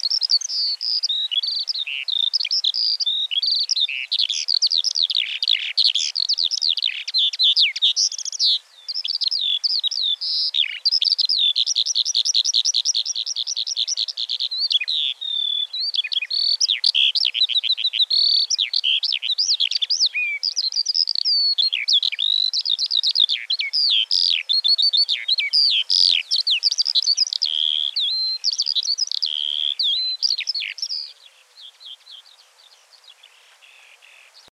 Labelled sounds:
Eurasian Skylark (Alauda arvensis)
- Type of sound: song